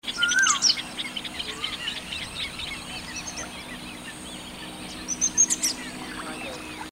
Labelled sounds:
Grey-breasted Prinia (Prinia hodgsonii)
- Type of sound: song
- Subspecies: erro
- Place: Kaeng Krachan National Park Head Quarters, Phetchaburi, Thailand
- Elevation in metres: 100
- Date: 2012-01-26